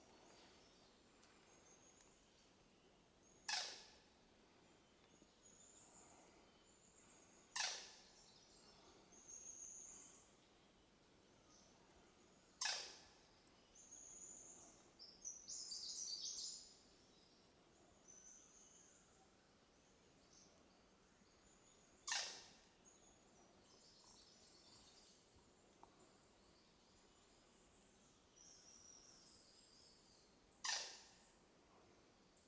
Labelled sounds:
Blue Coua (Coua caerulea)
- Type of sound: call